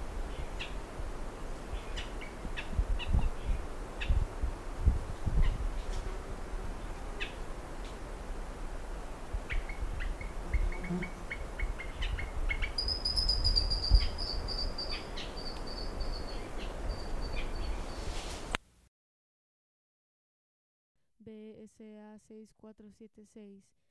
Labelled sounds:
Colombian Mountain Grackle (Macroagelaius subalaris)